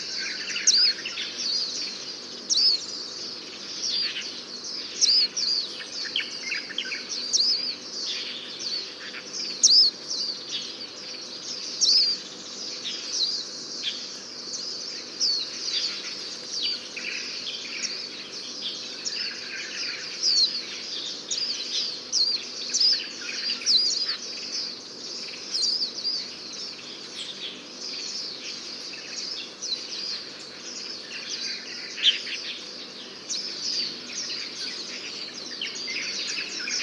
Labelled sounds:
Light-vented Bulbul (Pycnonotus sinensis)